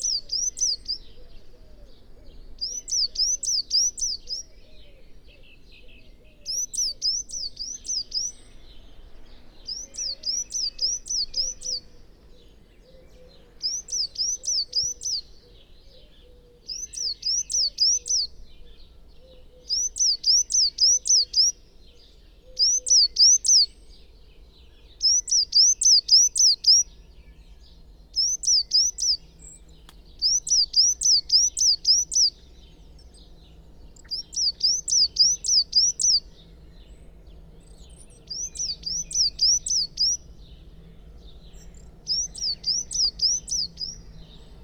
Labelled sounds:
Coal Tit (Periparus ater)
- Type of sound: song